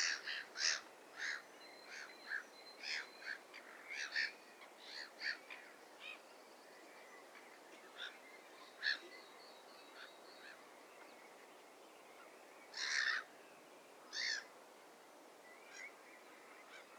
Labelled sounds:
Black-headed Gull (Chroicocephalus ridibundus)